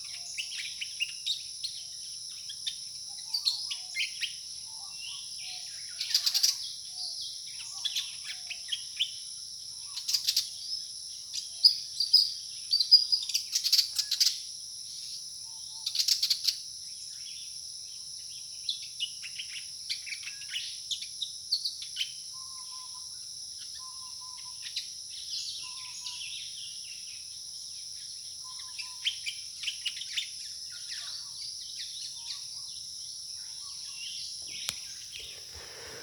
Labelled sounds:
Willie Wagtail (Rhipidura leucophrys)
- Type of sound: song